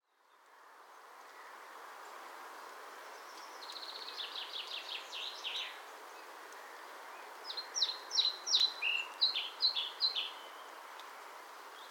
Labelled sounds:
European Pied Flycatcher (Ficedula hypoleuca)
- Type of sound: song
- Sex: male
- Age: adult
- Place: Angarnsjöängen, Vallentuna Municipality, Stockholms län, Sweden
- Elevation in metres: 10
- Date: 2022-04-30 11:30
- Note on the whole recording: Singing on breeding territory